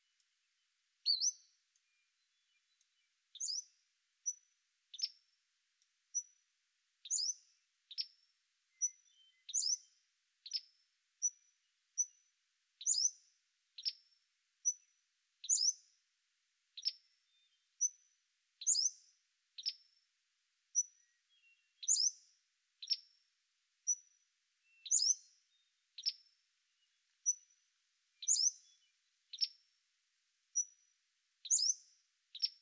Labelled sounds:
Pacific-slope Flycatcher (Empidonax difficilis)
- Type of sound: song